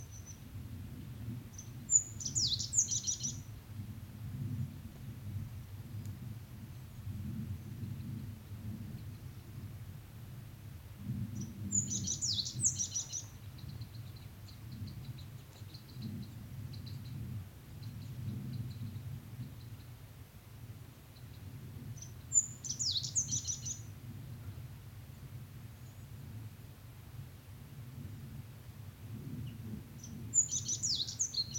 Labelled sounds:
Rock Bunting (Emberiza cia)
- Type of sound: song
- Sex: male
- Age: adult
- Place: Bajo Guadalentín (near Totana), Murcia, Región de Murcia, Spain
- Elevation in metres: 1400
- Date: 2021-06-15 16:30